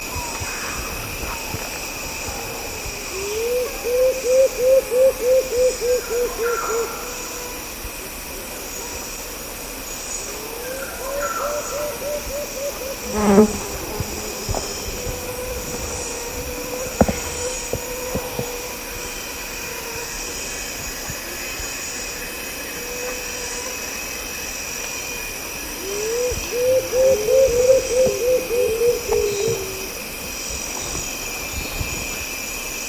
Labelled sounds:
Orange-bellied Fruit Dove (Ptilinopus iozonus)
- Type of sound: song
- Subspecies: humeralis
- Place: Tangguh, West Papua, Indonesia
- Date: 2002-03-24 16:10